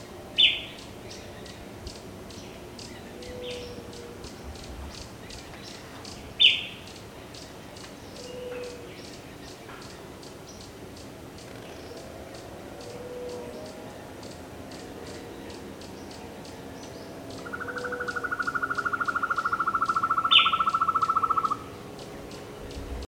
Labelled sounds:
Masked Antpitta (Hylopezus auricularis)
- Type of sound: song